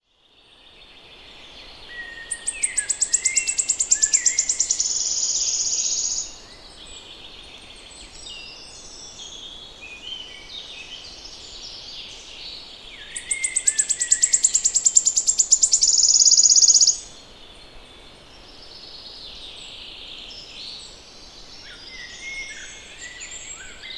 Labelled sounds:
Wood Warbler (Phylloscopus sibilatrix)
- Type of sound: song
- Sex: male
- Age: adult
- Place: Arrondissement de Poitiers (near Vouillé), Vienne, Nouvelle-Aquitaine, France
- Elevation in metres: 140
- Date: 2021-05-23 10:00